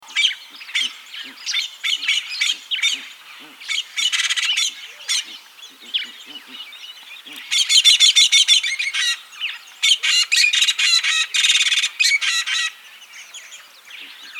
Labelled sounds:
Red-billed Buffalo Weaver (Bubalornis niger)
- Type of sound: song
- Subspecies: intermedius
- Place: Ndutu Safari Lodge, Ngorongoro, Arusha Region, Tanzania
- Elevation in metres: 1600
- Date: 2017-11-05 06:29